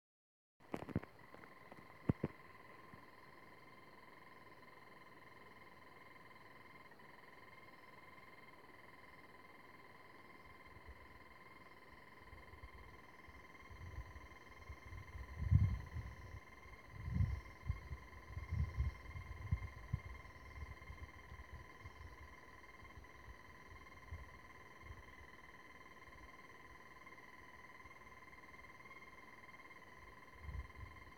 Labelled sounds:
Tatama Tapaculo (Scytalopus alvarezlopezi)
- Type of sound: song
- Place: RNA Las Tangaras, Choco, Colombia
- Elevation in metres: 750
- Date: 2016-10-26 11:30